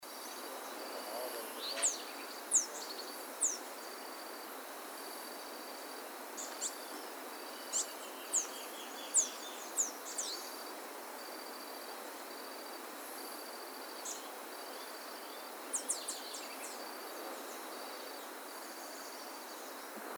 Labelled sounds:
Green-headed Tanager (Tangara seledon)
- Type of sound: call
- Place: Garganta del Diablo Trail, NP Iguazu, Missiones, Argentina
- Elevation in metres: 215
- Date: 2006-03-11 07:05
- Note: Natural calls from a bird about 7m up in small tree near river